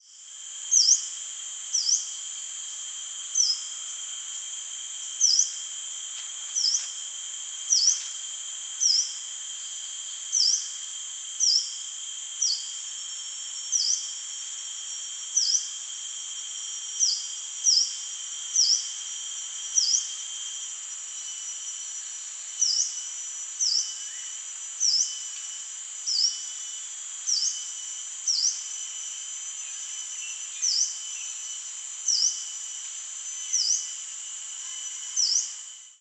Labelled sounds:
Yellow-browed Warbler (Phylloscopus inornatus)
- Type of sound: call
- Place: Bukit Timah Nature Reserve, Singapore
- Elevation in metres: 70
- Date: 2021-02-17 09:30